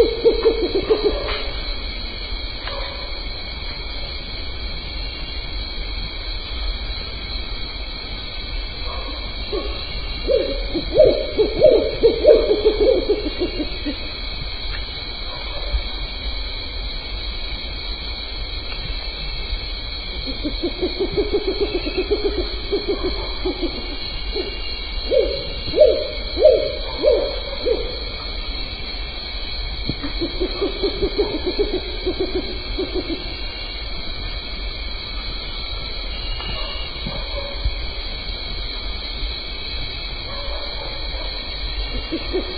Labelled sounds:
Mottled Owl (Strix virgata)